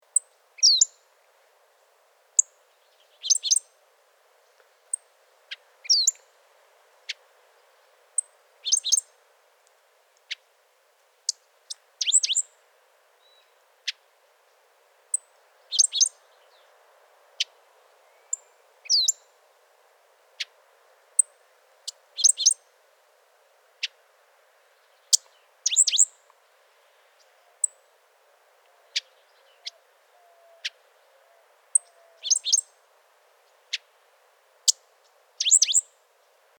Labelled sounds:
Five-striped Sparrow (Amphispizopsis quinquestriata)
- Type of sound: call, song
- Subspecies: septentrionalis
- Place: California Gulch, Santa Cruz Co., Arizona, United States
- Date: 2009-05-21 17:40